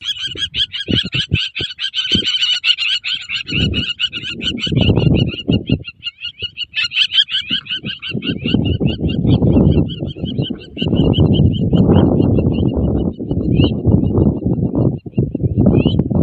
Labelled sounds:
Crowned Lapwing (Vanellus coronatus)
- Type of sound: call, mobbing call
- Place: Mandegee farm, oloitoktok, Kenya
- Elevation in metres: 1500
- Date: 2021-08-24 18:25